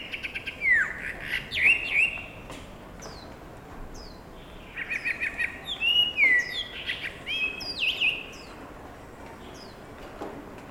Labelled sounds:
Chinese Blackbird (Turdus mandarinus)
- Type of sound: song